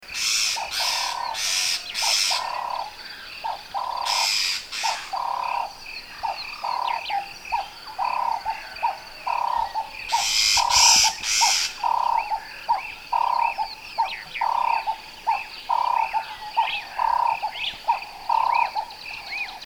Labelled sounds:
Ring-necked Dove (Streptopelia capicola)
- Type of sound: song
- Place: Malawi - Vwaza Marsh NP, north entrance, nr Rumphi, Northern Region, Malawi
- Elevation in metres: 1200
- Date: 2015-11-30 06:33